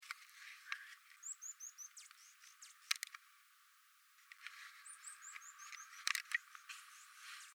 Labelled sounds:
Coppery Metaltail (Metallura theresiae)
- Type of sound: song
- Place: Chachapoyas, Amazonas, Peru
- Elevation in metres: 3600
- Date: 2018-12-06 10:00